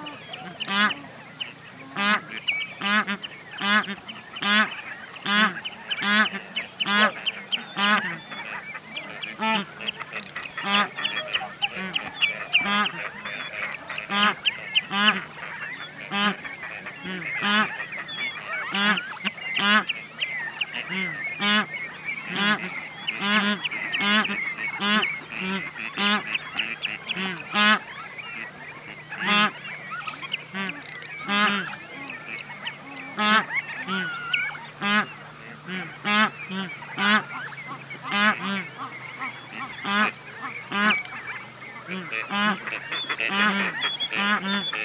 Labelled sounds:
Bar-headed Goose (Anser indicus)
- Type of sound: call